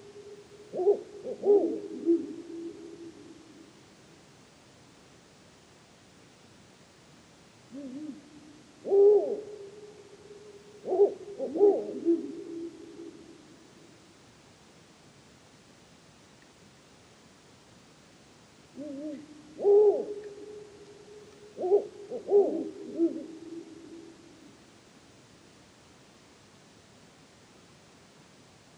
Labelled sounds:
Ural Owl (Strix uralensis)
- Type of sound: song